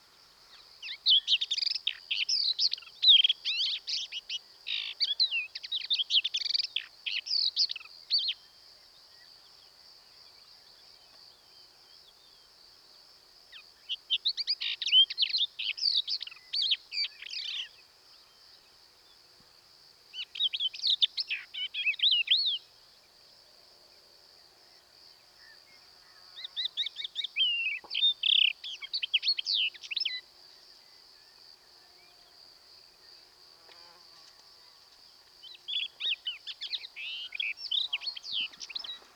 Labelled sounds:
Thekla's Lark (Galerida theklae)
- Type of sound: song